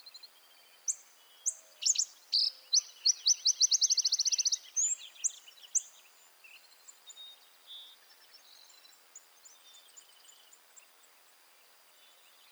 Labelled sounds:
Botteri's Sparrow (Peucaea botterii)
- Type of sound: song